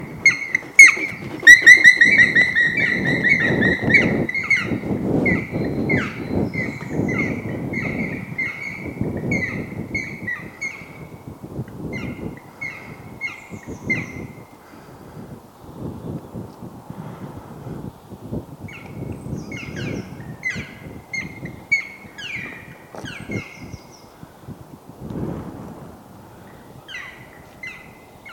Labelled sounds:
Black Woodpecker (Dryocopus martius)
- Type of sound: song
- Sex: male
- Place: Stainach-Pürgg (near Stambach), Liezen, Steiermark, Austria
- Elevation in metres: 850
- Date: 2022-02-20 07:00
- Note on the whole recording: Two Dryocopus martius